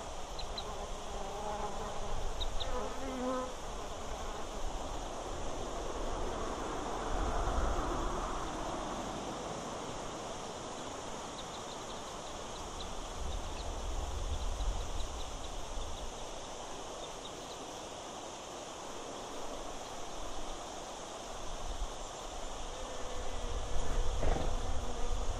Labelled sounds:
Red Crossbill (Loxia curvirostra)